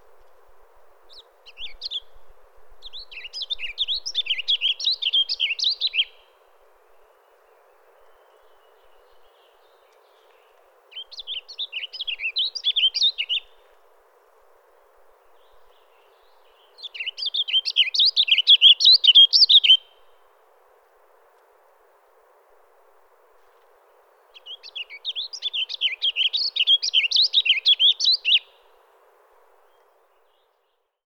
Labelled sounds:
Warbling Vireo (Vireo gilvus)
- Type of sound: song